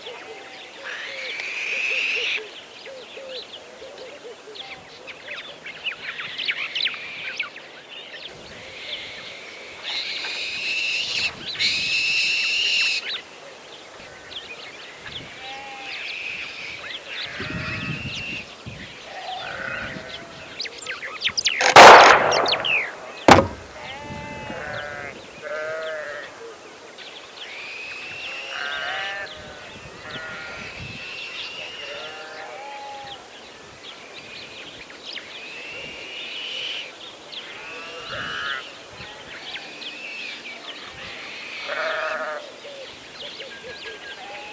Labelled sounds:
Black-winged Kite (Elanus caeruleus)
- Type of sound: begging call
- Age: adult, juvenile
- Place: JB Marks Local Municipality, Southern DC, North West, South Africa
- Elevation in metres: 1400
- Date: 2020-08-29 08:30
- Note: This was a flock of four birds, one adult and three juveniles. Perched on telephone wire close to farmyard. Farmyard animals are heard. I have cut out many extra sounds between the calls the birds made